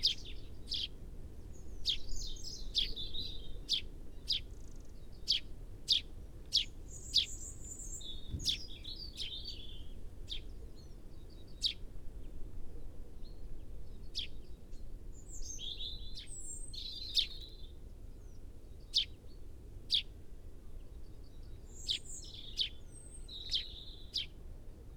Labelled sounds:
Eurasian Tree Sparrow (Passer montanus)
- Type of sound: call